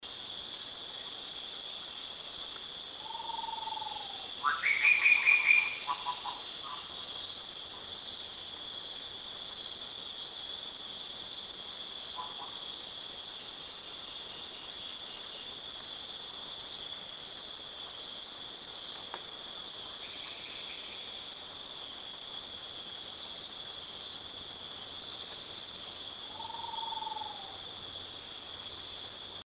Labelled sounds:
Choco Screech Owl (Megascops centralis)
- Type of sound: song
- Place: Mashpi Lodge - Quito, Pichincha, Ecuador
- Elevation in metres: 850
- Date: 2019-11-08 22:30